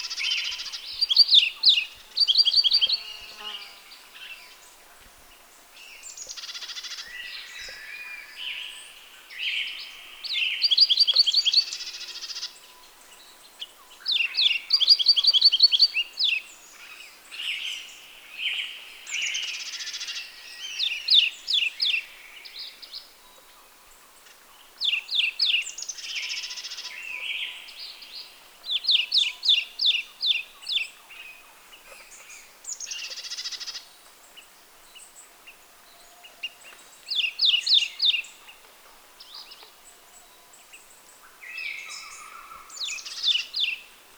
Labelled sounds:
Olive Warbler (Peucedramus taeniatus)
- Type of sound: song